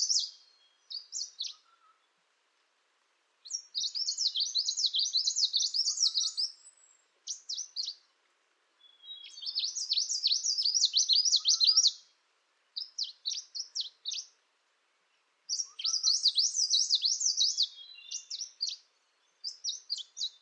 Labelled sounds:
Hartert's Leaf Warbler (Phylloscopus goodsoni)